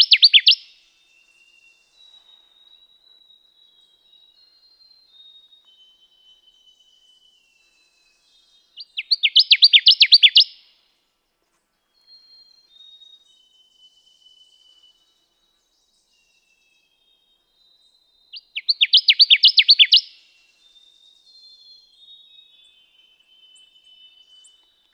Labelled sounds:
Connecticut Warbler (Oporornis agilis)
- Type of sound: song